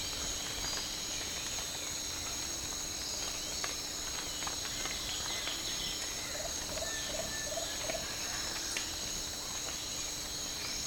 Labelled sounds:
Lemon-throated Barbet (Eubucco richardsoni)